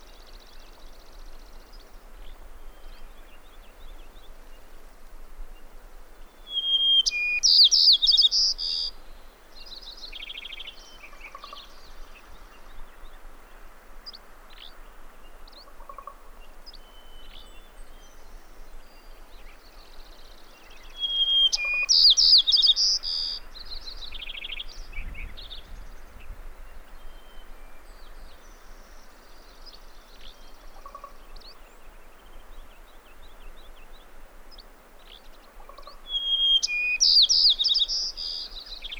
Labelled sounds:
White-crowned Sparrow (Zonotrichia leucophrys)
- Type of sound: song